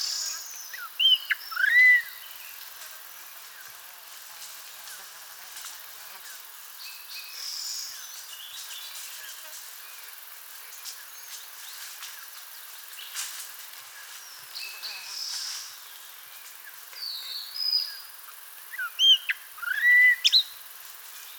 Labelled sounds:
Blue Mockingbird (Melanotis caerulescens)
- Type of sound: song
- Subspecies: caerulescens
- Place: Santo Tomás Mazaltepec, San Andrés Zautla, Oaxaca, Mexico
- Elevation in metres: 1800
- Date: 2022-07-09 11:49